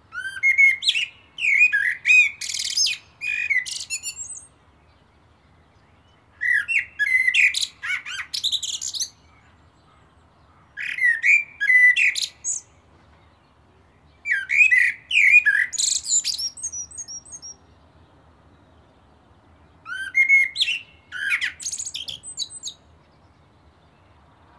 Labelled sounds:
Common Blackbird (Turdus merula)
- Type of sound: song